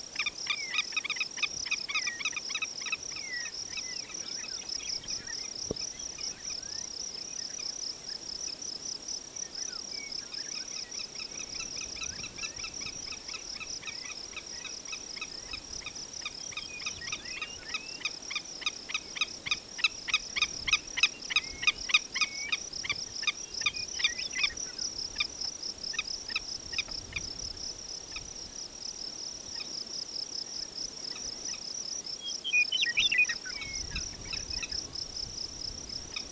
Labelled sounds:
Willet (Tringa semipalmata)